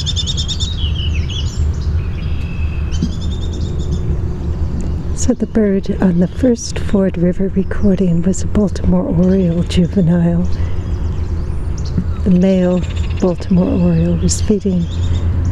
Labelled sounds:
Baltimore Oriole (Icterus galbula)